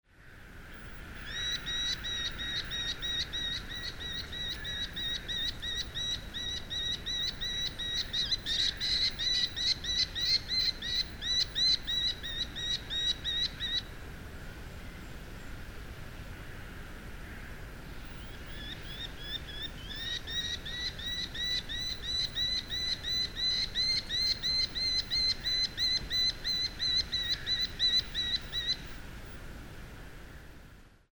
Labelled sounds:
Merlin (Falco columbarius)
- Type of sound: begging call
- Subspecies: suckleyi
- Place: 20th Ave NE, Northgate, WA, United States
- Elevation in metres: 100
- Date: 2009-06-29 18:50
- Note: Calls from a recently fledged 'Black' Merlin